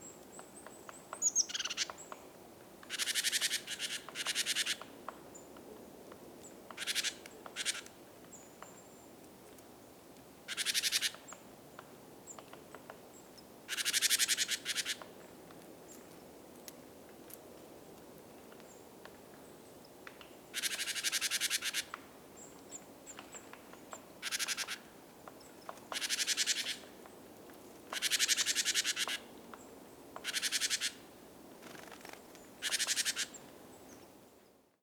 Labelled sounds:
Great Tit (Parus major)